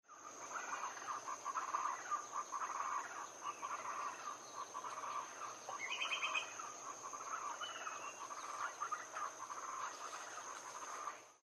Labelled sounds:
White-bellied Chachalaca (Ortalis leucogastra)
- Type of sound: call
- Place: Padre Ramos, Nicaragua
- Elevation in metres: 0
- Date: 2004-10-24 08:00
- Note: I assume at least 2 individuals. Not sighted